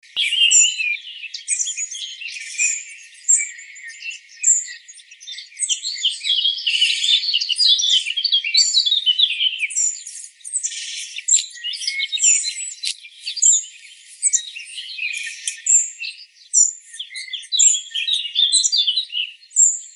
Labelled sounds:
European Robin (Erithacus rubecula)
- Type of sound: call
- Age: juvenile
- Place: Bobingen / Schwettinger -in Bayern, Germany
- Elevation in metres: 516
- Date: 2018-05-13